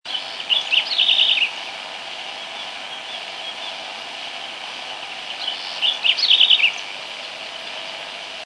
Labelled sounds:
House Wren (Troglodytes aedon)
- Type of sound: song
- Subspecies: musculus
- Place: Porteiras, Altinho, Pernambuco, Brazil
- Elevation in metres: 460
- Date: 2003-06-22 10:00